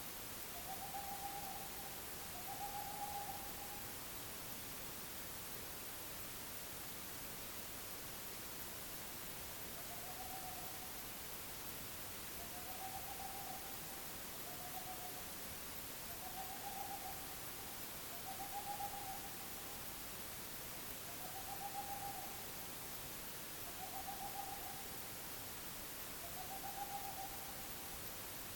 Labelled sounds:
Boreal Owl (Aegolius funereus)
- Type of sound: song